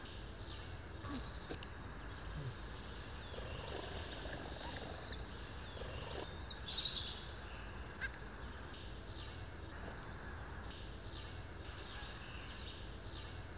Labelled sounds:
Hawfinch (Coccothraustes coccothraustes)
- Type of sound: call
- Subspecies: coccothraustes
- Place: Garderen, Barneveld, Gelderland, Netherlands
- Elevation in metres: 50
- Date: 2022-03-28 9:50